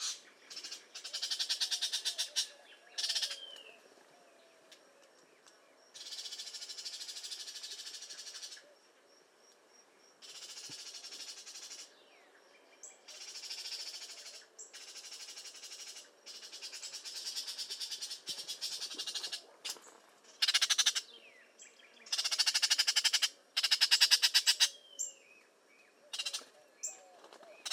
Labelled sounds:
Streak-backed Oriole (Icterus pustulatus)
- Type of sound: call